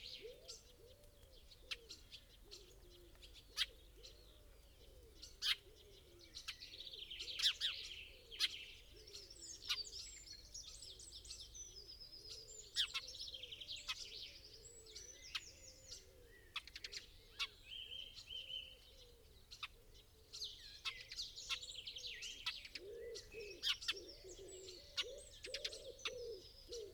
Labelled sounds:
House Sparrow (Passer domesticus)
- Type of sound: call